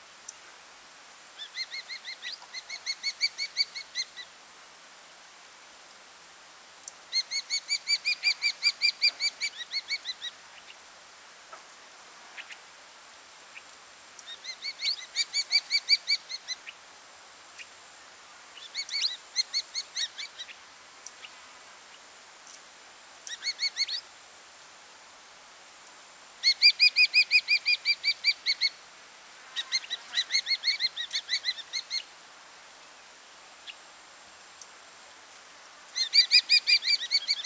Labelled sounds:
Scrub Honeyeater (Microptilotis albonotatus)
- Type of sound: song